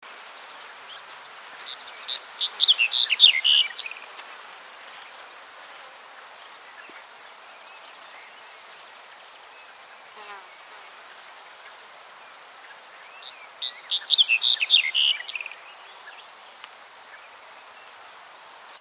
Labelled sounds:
Black-headed Bunting (Emberiza melanocephala)
- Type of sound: song
- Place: Ephesus, Turkey
- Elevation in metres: 30
- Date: 2007-05-01 10:30